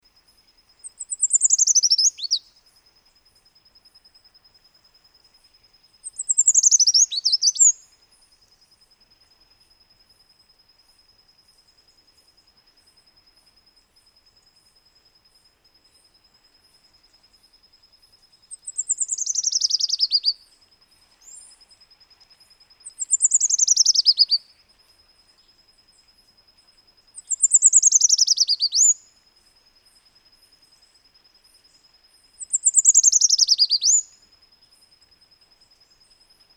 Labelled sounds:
Choco Vireo (Vireo masteri)
- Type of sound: song
- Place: Mashpi Road, Pichincha, Ecuador
- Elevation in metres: 1400
- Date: 2013-02-19 14:20
- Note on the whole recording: natural vocalization; song from the same bird as in XC122222 (which was responding to playback of this cut), perched near the top of roadside second growth and loosely associated with a flock